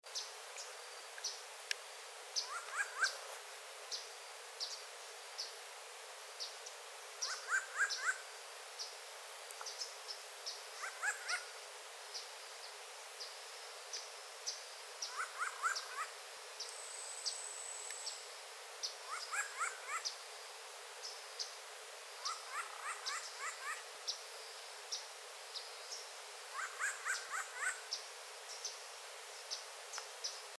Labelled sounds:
Yellow-billed Cacique (Amblycercus holosericeus)
- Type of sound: call
- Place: Alto Barrantes, Santiago, San Ramón, Provincia de Alajuela, Costa Rica
- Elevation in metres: 1200
- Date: 2018-12-06 11:00